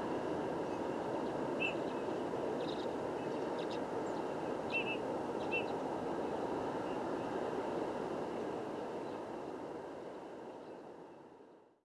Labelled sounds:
Eurasian Bullfinch (Pyrrhula pyrrhula)